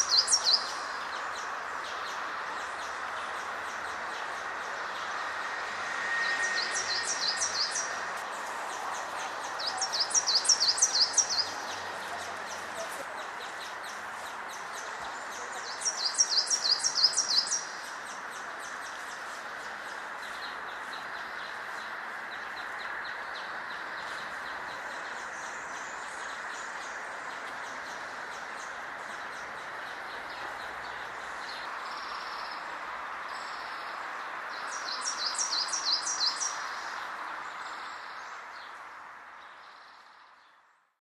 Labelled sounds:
Coal Tit (Periparus ater)
- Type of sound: song